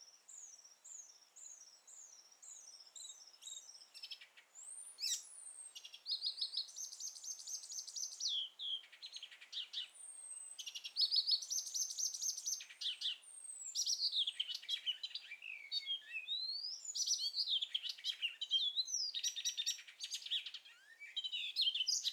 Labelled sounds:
Icterine Warbler (Hippolais icterina)
- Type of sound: song